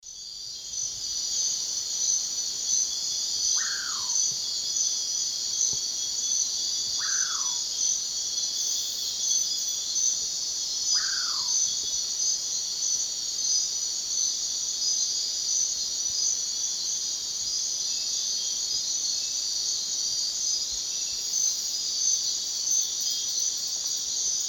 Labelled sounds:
Ocellated Poorwill (Nyctiphrynus ocellatus)
- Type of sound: call
- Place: Refugio Bartola, Nicaragua
- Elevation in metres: 100
- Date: 2011-03-16
- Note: record published in Cotinga; with Rob Batchelder